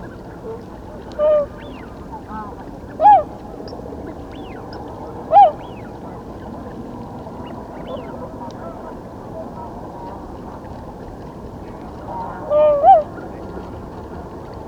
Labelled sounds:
Tundra Swan (Cygnus columbianus)